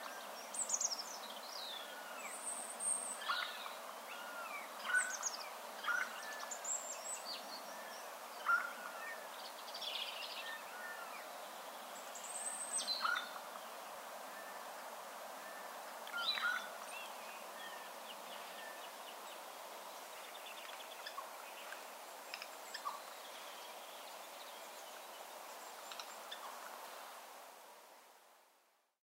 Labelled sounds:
Eurasian Jay (Garrulus glandarius)
- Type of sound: song